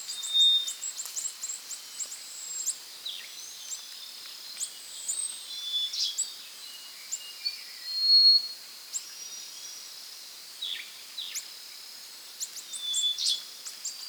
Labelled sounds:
Mindanao White-eye (Heleia goodfellowi)
- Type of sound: call